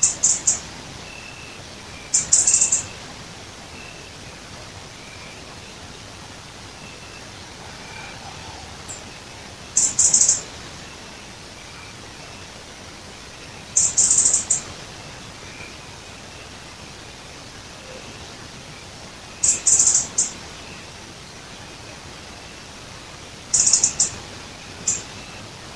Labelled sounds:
European Robin (Erithacus rubecula)
- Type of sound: call